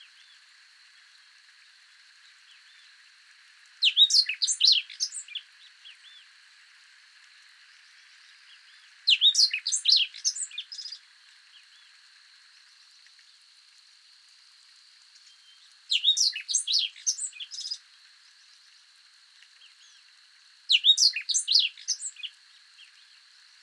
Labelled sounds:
Orange-billed Nightingale-Thrush (Catharus aurantiirostris)
- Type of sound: song